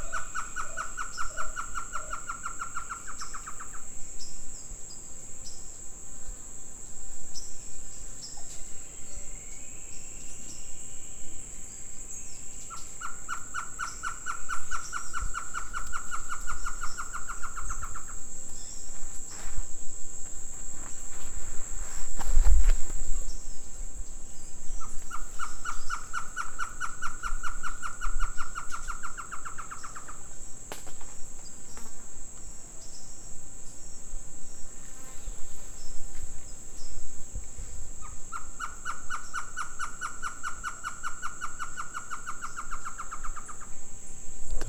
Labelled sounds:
Great Antshrike (Taraba major)
- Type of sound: song